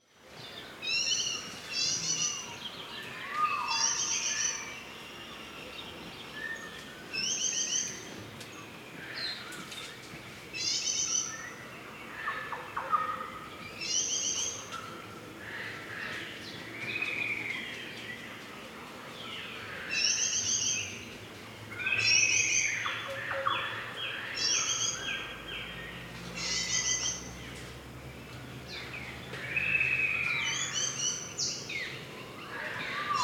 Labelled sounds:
Silvereye (Zosterops lateralis)
- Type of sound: call
- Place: Old Coen Track, Iron Range National Park, Queensland, Australia
- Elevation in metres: 40
- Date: 2018-08-27 08:30